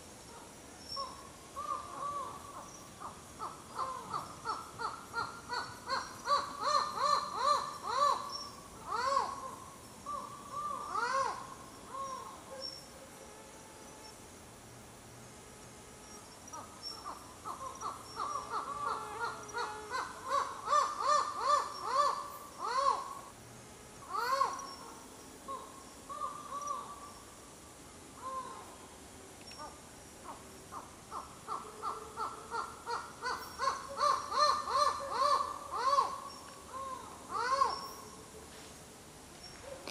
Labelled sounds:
Collared Forest Falcon (Micrastur semitorquatus)
- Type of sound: song